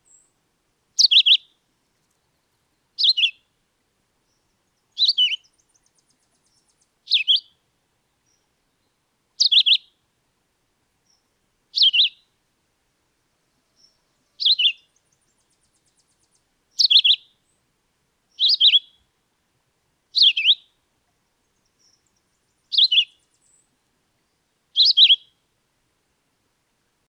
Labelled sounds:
Philadelphia Vireo (Vireo philadelphicus)
- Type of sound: song